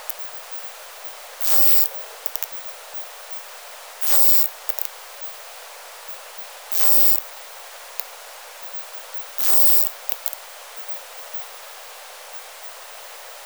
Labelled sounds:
Keeled Plump Bush-cricket (Isophya costata)
- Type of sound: calling song
- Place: Niederösterreich, Eichkogl near Mödling, Austria
- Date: 1980-07-09